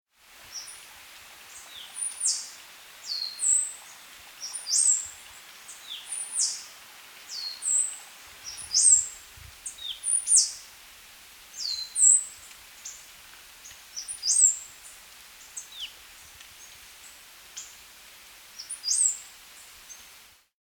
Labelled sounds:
Grey-browed Brushfinch (Arremon assimilis)
- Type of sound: song
- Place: R.N. Rio Blanco, Caldas, Colombia
- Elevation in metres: 2600
- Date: 2009-12-30 10:30